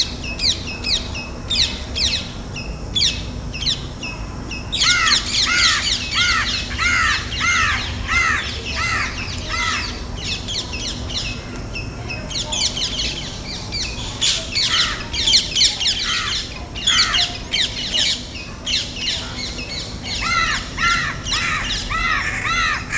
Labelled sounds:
Rose-ringed Parakeet (Psittacula krameri)
- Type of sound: alarm call